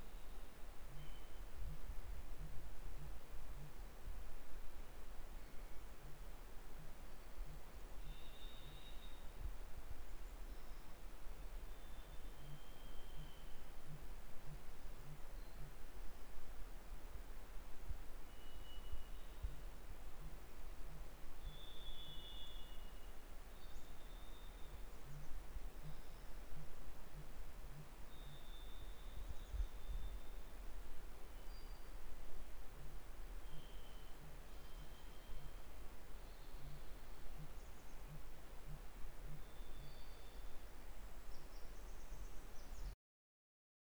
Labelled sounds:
Varied Thrush (Ixoreus naevius)
- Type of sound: song